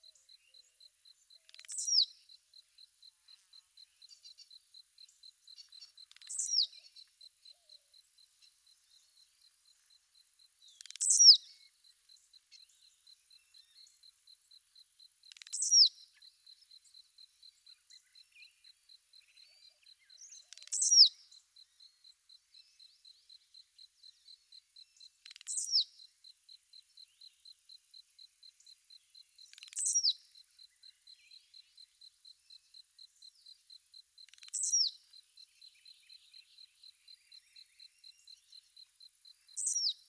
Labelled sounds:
Blue-black Grassquit (Volatinia jacarina)
- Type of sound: song